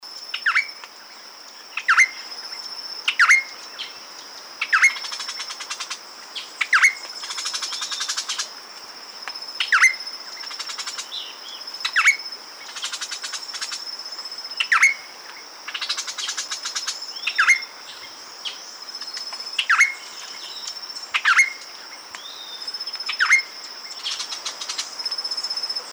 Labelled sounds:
Long-billed Wren (Cantorchilus longirostris)
- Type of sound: call, song
- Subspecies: longirostris
- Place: Ubatuba, SP. Corcovado, Brazil
- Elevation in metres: 30
- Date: 1994-12-10 07:00